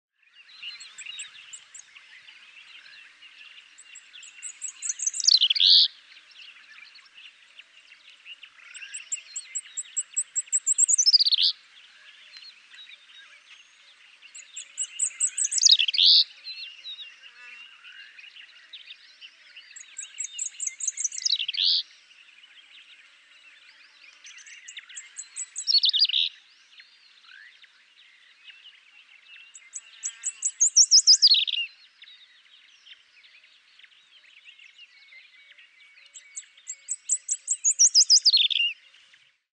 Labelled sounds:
Pink-breasted Lark (Calendulauda poecilosterna)